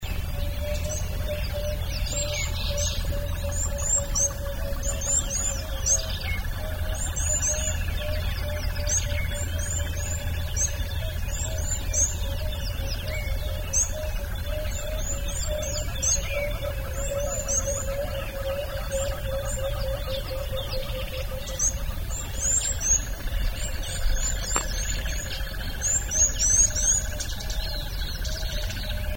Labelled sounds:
Blue Waxbill (Uraeginthus angolensis)
- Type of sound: call
- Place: Hoedspruit, South Africa
- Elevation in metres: 520
- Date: 2009-03-16 08:30